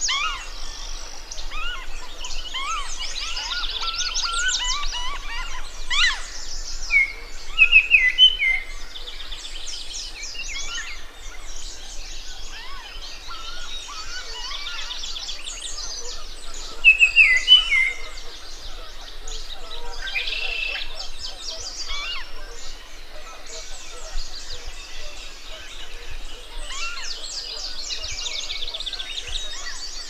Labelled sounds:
Franklin's Gull (Leucophaeus pipixcan)
- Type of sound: call